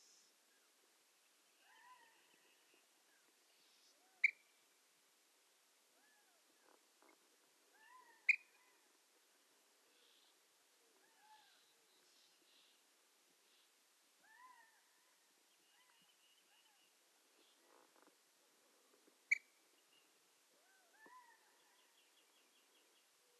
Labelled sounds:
Ash-throated Flycatcher (Myiarchus cinerascens)